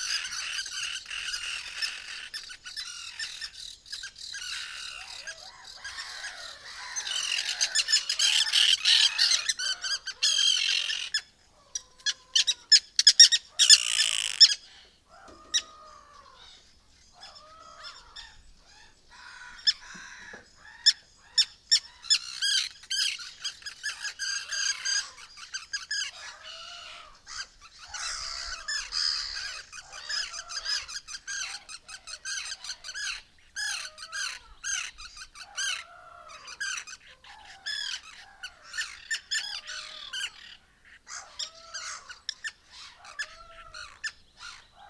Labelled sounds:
Common Tern (Sterna hirundo)